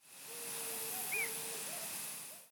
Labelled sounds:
Little Bittern (Ixobrychus minutus)
- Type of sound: nocturnal flight call
- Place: Villeneuve-sur-Vère, Tarn, Occitanie, France
- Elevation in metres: 280
- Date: 2020-08-03 23:20